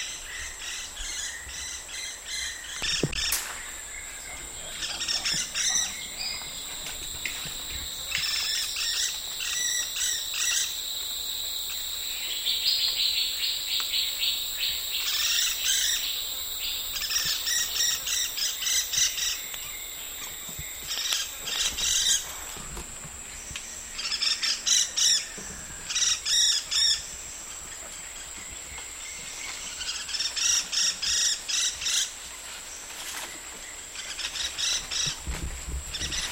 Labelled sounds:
Buff-necked Woodpecker (Meiglyptes tukki)
- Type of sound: call